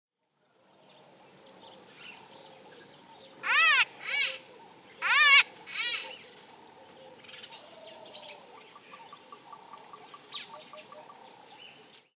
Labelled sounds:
White-fronted Bee-eater (Merops bullockoides)
- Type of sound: call
- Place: Limpopo River, Botswana
- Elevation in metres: 550
- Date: 2023-09-05 07:00